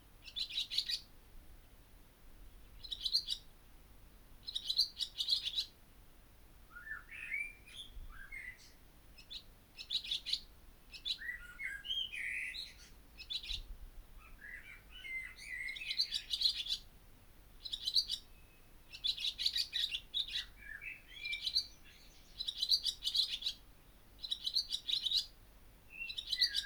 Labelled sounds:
Barn Swallow (Hirundo rustica)
- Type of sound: song